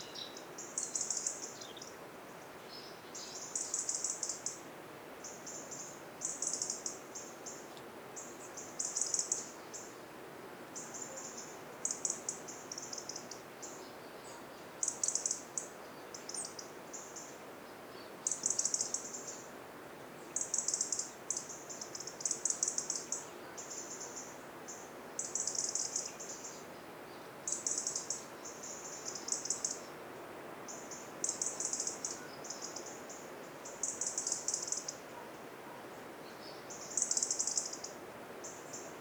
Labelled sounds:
European Robin (Erithacus rubecula)
- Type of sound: song